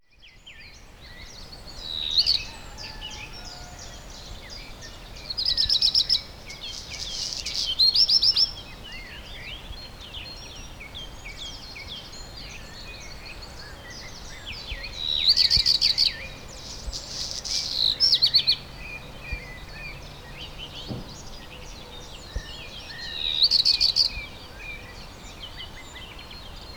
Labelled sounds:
Black Redstart (Phoenicurus ochruros)
- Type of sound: song
- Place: Polanica-Zdrój, kłodzki, Województwo dolnośląskie, Poland
- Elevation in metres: 380
- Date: 2019-05-01 07:17
- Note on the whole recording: Countryside, ZOOM H1n